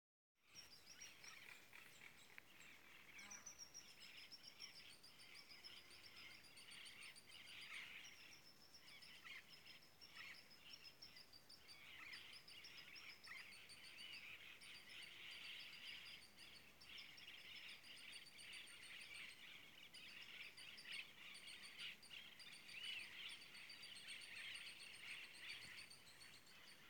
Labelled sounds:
Thorn-tailed Rayadito (Aphrastura spinicauda)
- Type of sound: song
- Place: Villa Pehuenia, Aluminé, Neuquén, Argentina
- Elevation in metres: 1200
- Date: 2018-03-07 11:00
- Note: Camino a Penninsula Los Carpinteros